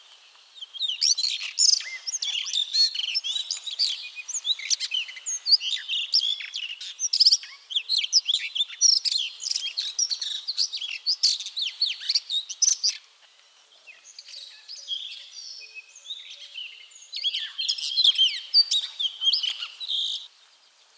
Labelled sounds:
Blue Rock Thrush (Monticola solitarius)
- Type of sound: song
- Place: Sierra de Cádiz (near Grazalema), Cádiz, Andalucía, Spain
- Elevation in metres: 950
- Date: 2018-05-26 20:00